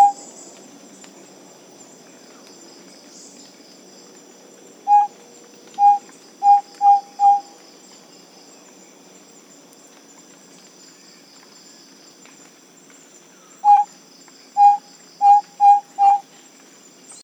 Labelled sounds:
Fluffy-backed Tit-Babbler (Macronus ptilosus)
- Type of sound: song